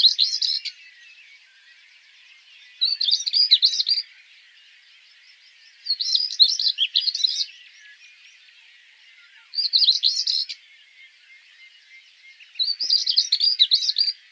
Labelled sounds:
African Stonechat (Saxicola torquatus)
- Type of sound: song